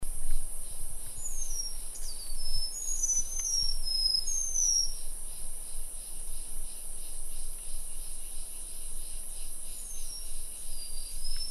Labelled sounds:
Rufous-browed Flycatcher (Anthipes solitaris)
- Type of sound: song
- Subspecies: malayana
- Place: Fraser's Hill, Pahang, Malaysia
- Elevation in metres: 1150
- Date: 2011-06-12 07:00